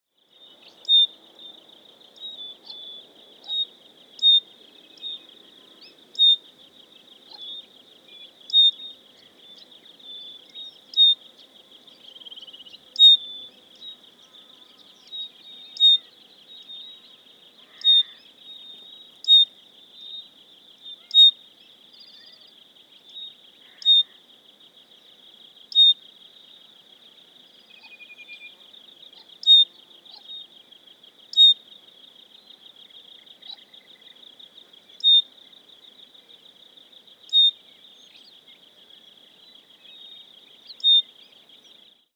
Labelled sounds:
Black Honeyeater (Sugomel niger)
- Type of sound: song
- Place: Yathong Nature Reserve, Eastern Boundary, New South Wales, Australia
- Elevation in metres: 190
- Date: 2021-10-05 17:30